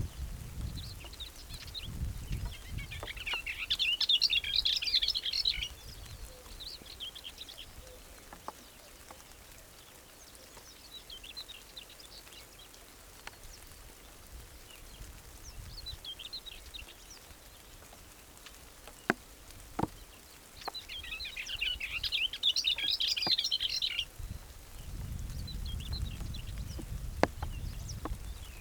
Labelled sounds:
Booted Warbler (Iduna caligata)
- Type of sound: song